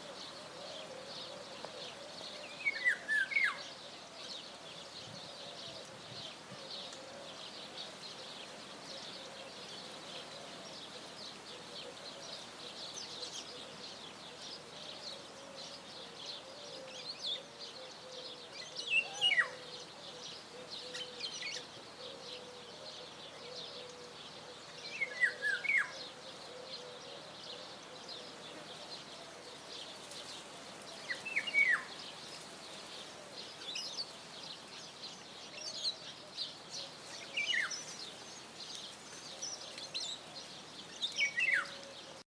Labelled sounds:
Eurasian Golden Oriole (Oriolus oriolus)
- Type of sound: song